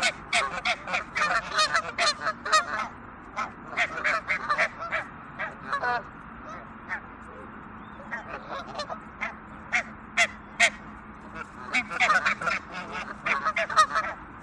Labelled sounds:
Canada Goose (Branta canadensis)
- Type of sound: call